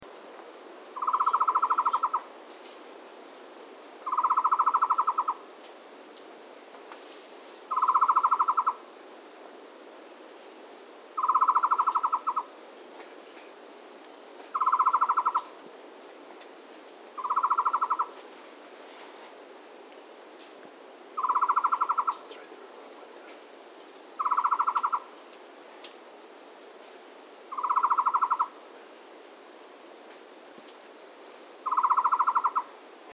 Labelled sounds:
Tepui Antpitta (Myrmothera simplex)
- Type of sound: call
- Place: La Escalera, Sierra de Lema, Bolívar, Venezuela
- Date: 2007-01-03 08:00